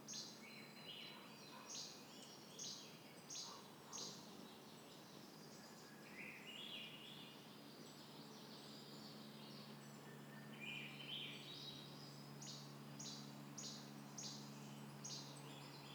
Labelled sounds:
Least Flycatcher (Empidonax minimus)
- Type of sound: song